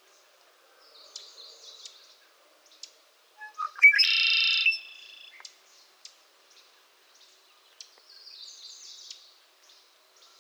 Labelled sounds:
Red-winged Blackbird (Agelaius phoeniceus)